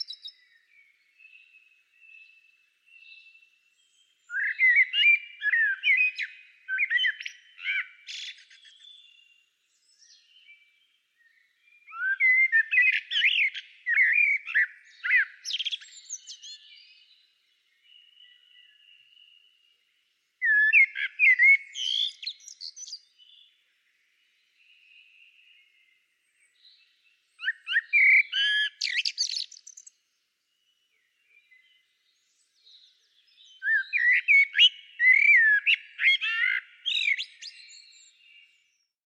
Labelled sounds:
Common Blackbird (Turdus merula)
- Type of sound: song